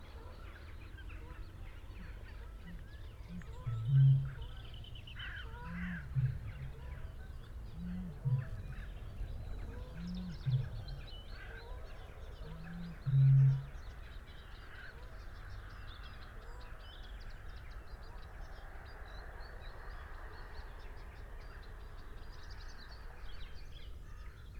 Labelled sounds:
Eurasian Bittern (Botaurus stellaris)
- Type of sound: song
- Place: Mendip District (near Westhay), Somerset, England, United Kingdom
- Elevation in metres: 0
- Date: 2017-05-12 20:49